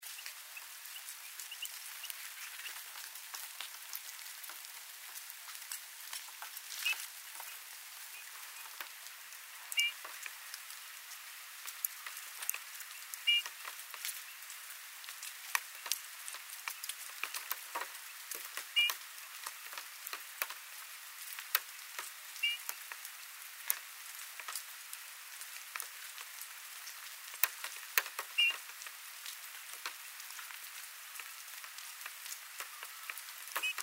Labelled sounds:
Eurasian Bullfinch (Pyrrhula pyrrhula)
- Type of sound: call
- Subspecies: pyrrhula
- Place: Jaszczów, Poland
- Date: 2009-12-28 10:00
- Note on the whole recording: contact call 4 males and 2 females in the flock Subspecies probable - winterig birds